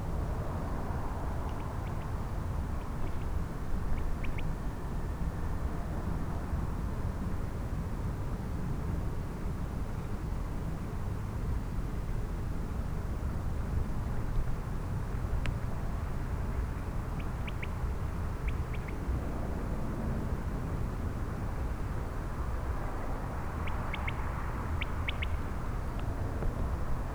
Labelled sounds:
Common Quail (Coturnix coturnix)
- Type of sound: flight call, song
- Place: Fléron, Liège, Wallonie, Belgium
- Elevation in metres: 200
- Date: 2022-06-04 03:12